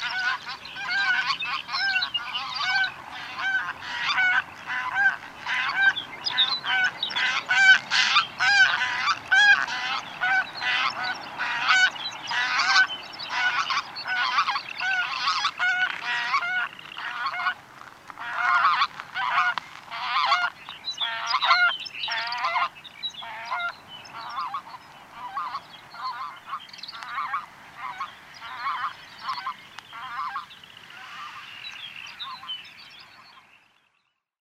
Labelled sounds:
Greater White-fronted Goose (Anser albifrons)
- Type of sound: call